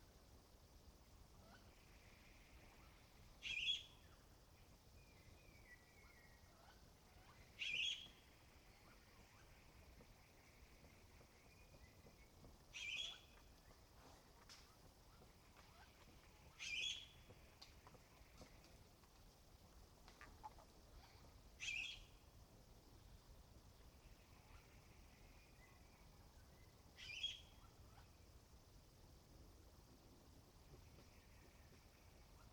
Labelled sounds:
Large Cuckooshrike (Coracina macei)
- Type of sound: call